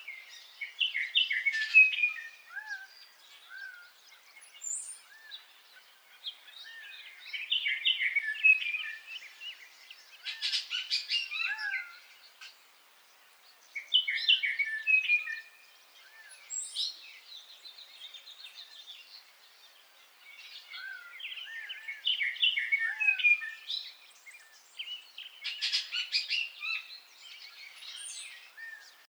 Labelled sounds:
Scott's Oriole (Icterus parisorum)
- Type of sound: song